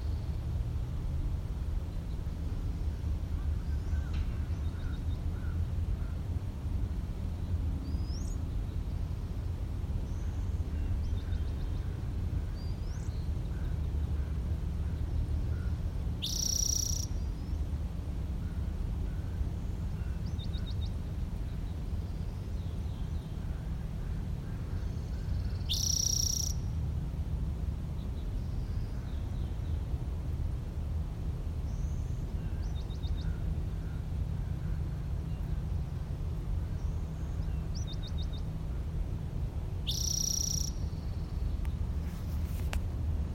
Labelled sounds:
Spotted Towhee (Pipilo maculatus)
- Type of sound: song